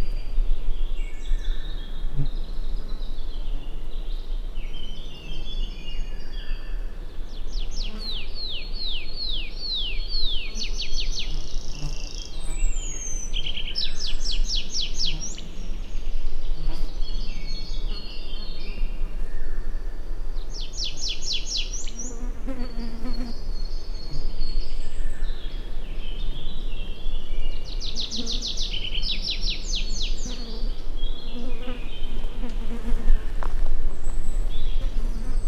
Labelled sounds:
Tree Pipit (Anthus trivialis)
- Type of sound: song